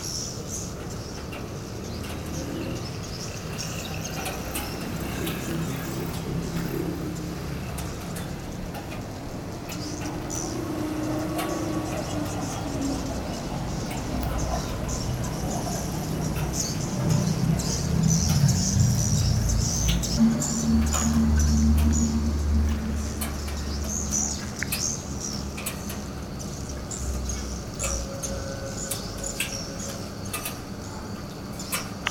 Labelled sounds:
Germain's Swiftlet (Aerodramus germani)
- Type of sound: call